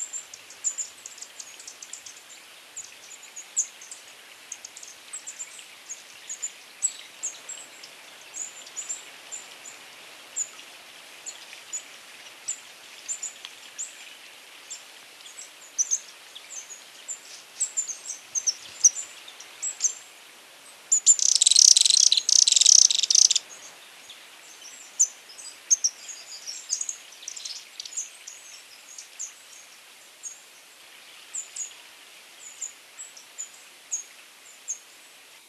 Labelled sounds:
Thorn-tailed Rayadito (Aphrastura spinicauda)
- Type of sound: call